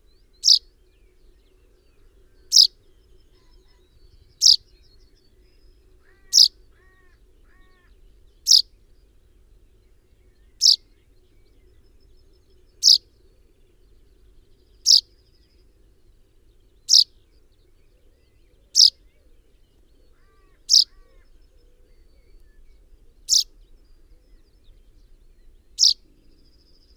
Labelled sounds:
Common Chaffinch (Fringilla coelebs)